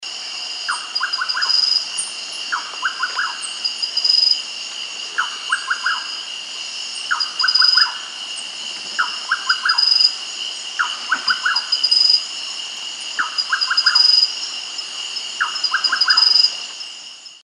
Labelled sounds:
Rufous Nightjar (Antrostomus rufus)
- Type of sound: song
- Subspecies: rutilus
- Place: Cavernas do Peruaçu National Park, Brazil
- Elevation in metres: 750
- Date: 1999-12-21 20:00
- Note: Caatinga